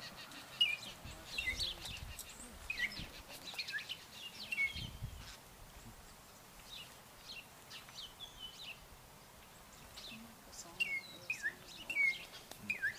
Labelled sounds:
Altamira Oriole (Icterus gularis)
- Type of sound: call, song
- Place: Valley Land Fund bird feeding site near Rio Bravo, Salineno, Starr County, Texas, United States
- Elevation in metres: 60
- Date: 2015-12-30 07:00